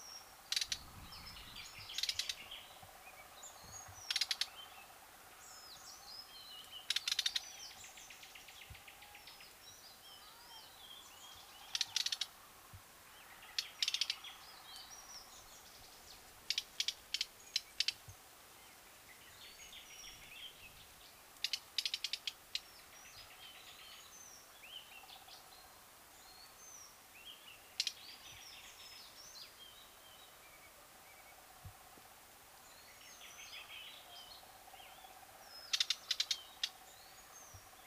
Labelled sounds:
Malagasy Brush Warbler (Nesillas typica)
- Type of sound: call
- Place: Antsianitia, Mahajanga, Madagascar
- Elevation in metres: 20
- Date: 2023-07-23 07:30